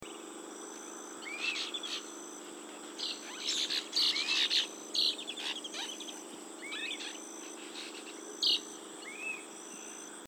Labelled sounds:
Mottle-backed Elaenia (Elaenia gigas)
- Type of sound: call
- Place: Peninsula Atalaya, Ucayali Region, Peru
- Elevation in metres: 220
- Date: 2013-09-26 17:12
- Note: Party of two or three birds: these harsh sounds when in pursuit or chasing eachother, or a Black-billed Thrush. Highpass 300Hz, volume up